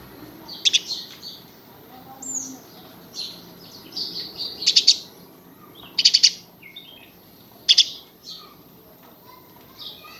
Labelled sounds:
House Sparrow (Passer domesticus)